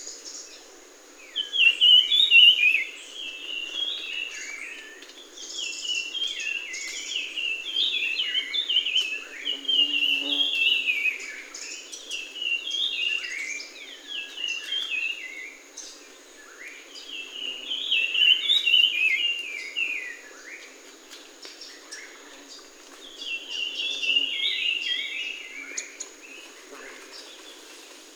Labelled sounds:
Brown-cheeked Fulvetta (Alcippe poioicephala)
- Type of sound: call